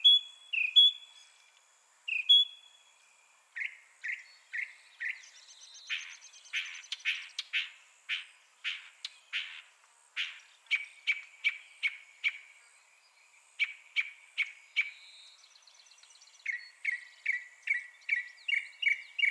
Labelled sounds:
Northern Mockingbird (Mimus polyglottos)
- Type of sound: song